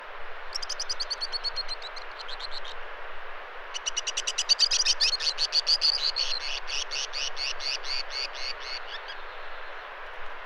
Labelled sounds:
White-throated Swift (Aeronautes saxatalis)
- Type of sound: call, song
- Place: Tower Falls, Yellowstone NP, Wyoming, United States
- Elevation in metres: 1946
- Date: 2007-06-25 08:13
- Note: Songs in flight near a nesting colony on an enormous cliff overlooking the chasm of the Yellowstone River. River noise filtered out